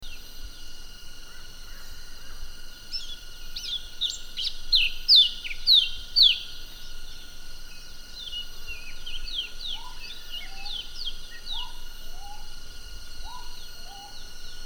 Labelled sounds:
Yellow-throated White-eye (Zosterops metcalfii)
- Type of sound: song
- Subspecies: metcalfii
- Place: Isabel Island - 500m sw of Tiratonga village, Solomon Islands
- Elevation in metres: 550
- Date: 2015-09-22 17:42
- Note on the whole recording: Probably same bird as in XC290225